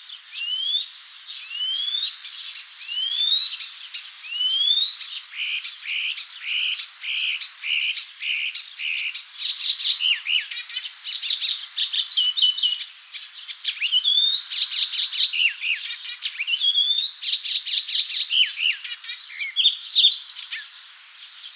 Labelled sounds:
Icterine Warbler (Hippolais icterina)